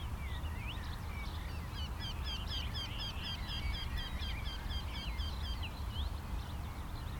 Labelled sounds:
Eurasian Wryneck (Jynx torquilla)
- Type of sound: song
- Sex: male
- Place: Gauting, Oberbayern, Bayern, Germany
- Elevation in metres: 600
- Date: 2018-05-16 17:30